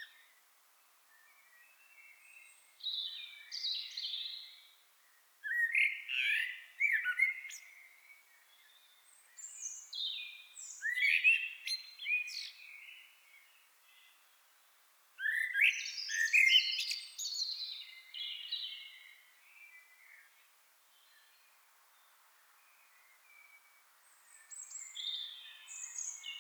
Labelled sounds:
Common Blackbird (Turdus merula)
- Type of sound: dawn song